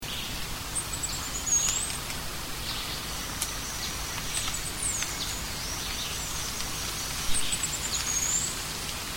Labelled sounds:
Brown Tanager (Orchesticus abeillei)
- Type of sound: dawn song
- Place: Parque Estadual Intervales, SP, Brazil
- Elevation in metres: 830
- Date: 2005-12-11 6:40